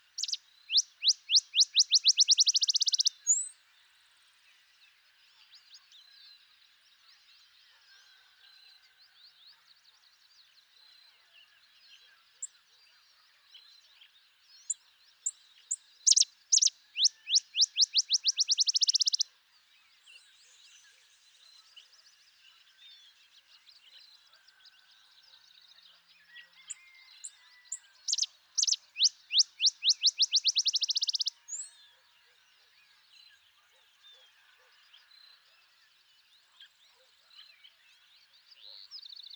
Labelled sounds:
Botteri's Sparrow (Peucaea botterii)
- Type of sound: song